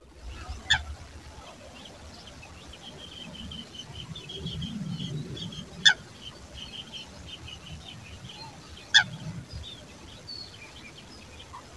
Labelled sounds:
Eurasian Coot (Fulica atra)
- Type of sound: call
- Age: adult
- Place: Chennai, Kanchipuram, Tamil Nadu, India
- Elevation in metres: 10
- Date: 2010-04-04 08:00